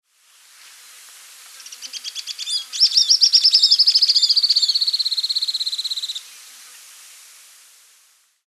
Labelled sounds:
Grey Elaenia (Myiopagis caniceps)
- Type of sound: song
- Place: Acambuco, Tartagal, Salta, Argentina
- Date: 2005-03-10